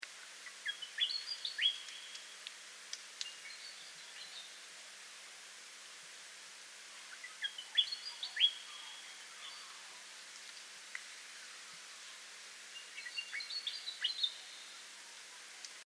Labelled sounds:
Willie Wagtail (Rhipidura leucophrys)
- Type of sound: song
- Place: Dryandra Woodland, WA, Australia
- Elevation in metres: 360
- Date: 2014-10-04 06:30
- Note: Hello, In addition to the australian magpie, there is another bird singing. a Honeyeater? Thanks very much in advance, Michèle